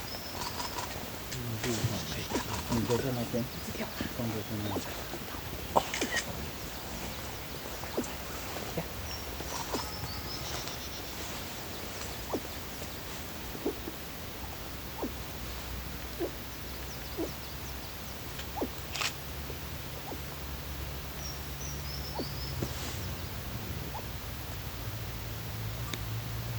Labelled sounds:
Mikado Pheasant (Syrmaticus mikado)
- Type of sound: call
- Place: Xinyi Township, Nantou County, Taiwan Province, Taiwan
- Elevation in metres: 2500
- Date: 2018-04-04 17:33
- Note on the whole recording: There were a pair of Mikado Pheasents walking and feeding in the grassland on the roadside. I left the mobile phone in the grassland and let the pheasants to walk closer. With heavy camera shuttle noise and traffic noise. This is the combination of two recordings of the same pair. Zenfone 4 + RecForge